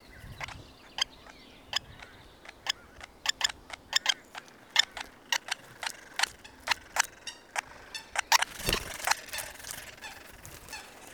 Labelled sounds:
Great Spotted Woodpecker (Dendrocopos major)
- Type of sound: call
- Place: near Capheaton, Northumberland, England, United Kingdom
- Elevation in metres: 190
- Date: 2002-05-20 11:00